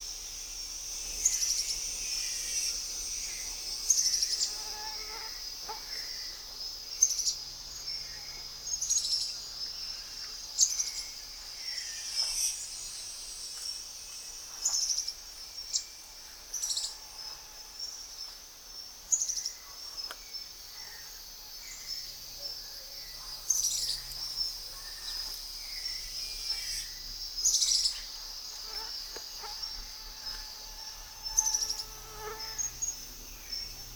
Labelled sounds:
Bay-ringed Tyrannulet (Phylloscartes sylviolus)
- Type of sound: song
- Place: São Francisco do Sul, Santa Catarina, Brazil
- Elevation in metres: 20
- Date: 2020-01-14 17:48